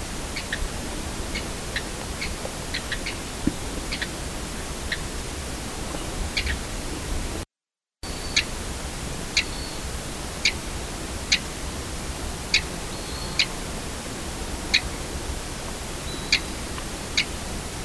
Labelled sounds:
Monte Yellow Finch (Sicalis mendozae)
- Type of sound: contact call at dusk